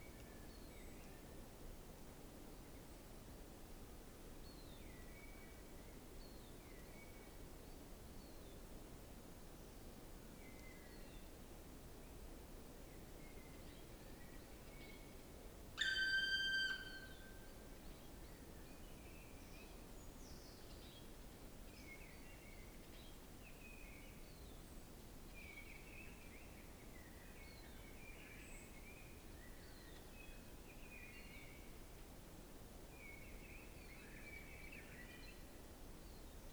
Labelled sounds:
Black Woodpecker (Dryocopus martius)